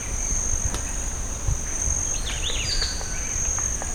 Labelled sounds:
Buff-cheeked Greenlet (Pachysylvia muscicapina)
- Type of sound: song
- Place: Silves, Amazonas, Brazil
- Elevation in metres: 40
- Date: 2016-07-03 08:00